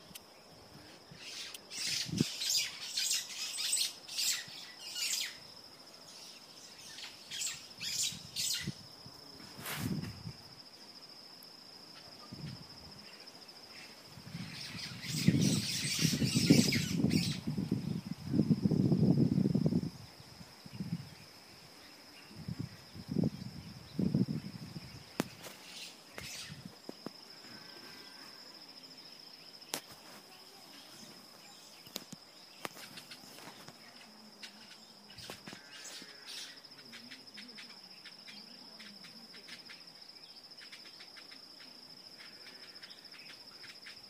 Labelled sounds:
White-browed Sparrow-Weaver (Plocepasser mahali)
- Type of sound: call
- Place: Kiambu County, Kenya
- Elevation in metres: 1400
- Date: 2017-04-30 18:15
- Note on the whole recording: 4 to 5 birds flying around from tree to tree. They look like the spot flanked barbet or the red but they are lined brown and white and I don't recall seeing any spots